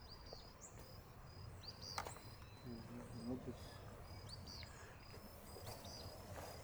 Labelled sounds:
Pale-breasted Spinetail (Synallaxis albescens)
- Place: Lençóis, Bahia, Brazil
- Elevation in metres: 950
- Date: 2021-01-14 06:00